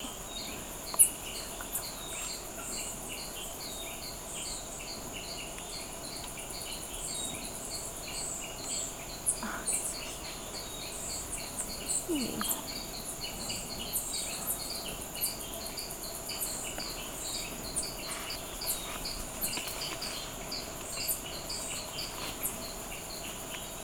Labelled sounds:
Madagascar Yellowbrow (Crossleyia xanthophrys)
- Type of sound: call
- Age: adult, juvenile
- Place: Vohiparara Section, Ranomafana National Park, Madagascar
- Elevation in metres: 1100
- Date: 2021-01-12 17:20